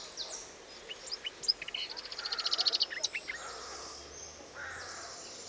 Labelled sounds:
Marsh Warbler (Acrocephalus palustris)
- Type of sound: mimicry/imitation, song
- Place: Gif-sur-Yvette, Essonne, Île-de-France, France
- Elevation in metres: 60
- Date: 2020-05-21 09:00